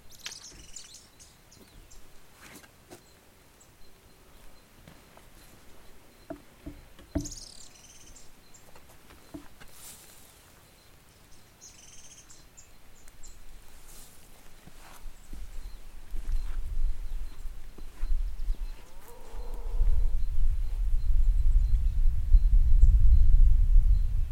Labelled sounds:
Agile Tit-Tyrant (Uromyias agilis)